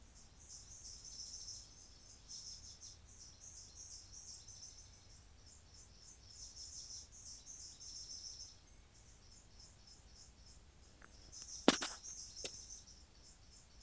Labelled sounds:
Rufous-capped Warbler (Basileuterus rufifrons)
- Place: La Orquídea, Comitán, Chiapas, Mexico
- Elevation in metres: 1900
- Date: 2021-08-14 08:30